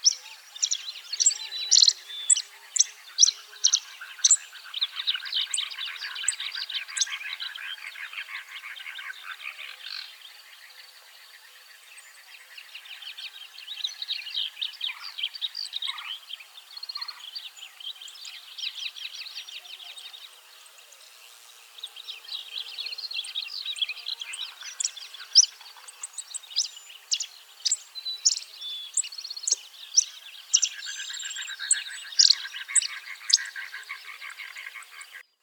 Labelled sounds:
Botteri's Sparrow (Peucaea botterii)